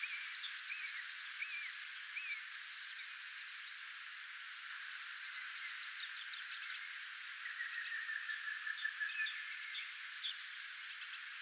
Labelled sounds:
Great Tit (Parus major)
- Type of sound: call